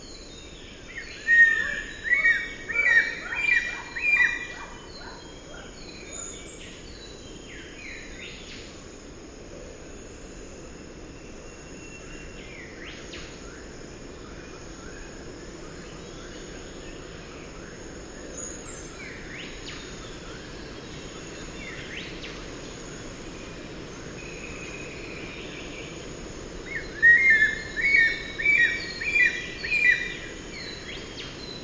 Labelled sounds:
Tanimbar Megapode (Megapodius tenimberensis)
- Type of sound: call
- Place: Tanimbar, nr Kormomolin, Yamdena Island, Maluku, Indonesia
- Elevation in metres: 90
- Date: 2017-08-12 05:00